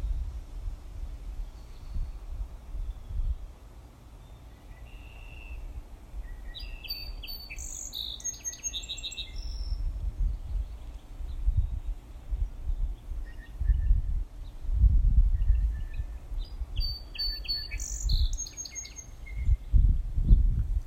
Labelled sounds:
Song Sparrow (Melospiza melodia)
- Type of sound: song